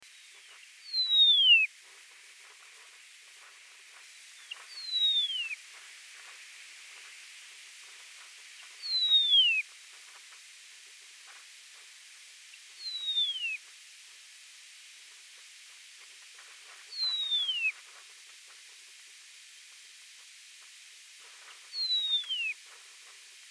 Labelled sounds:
Eastern Long-billed Lark (Certhilauda semitorquata)
- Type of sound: song
- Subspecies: semitorquata
- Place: East of Wakkerstroom, eMadlangeni Local Municipality, Amajuba, KwaZulu-Natal, South Africa
- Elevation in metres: 2000
- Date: 2019-11-03 07:59